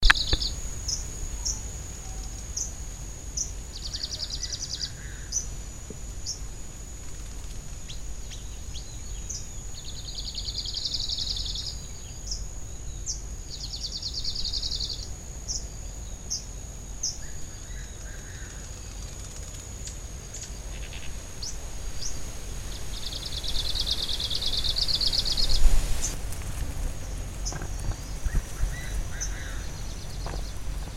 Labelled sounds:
Arctic Warbler (Phylloscopus borealis)
- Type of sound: call, song
- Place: Hanoi, Vietnam
- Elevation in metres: 20
- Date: 2015-04-27 11:00
- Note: several migrant birds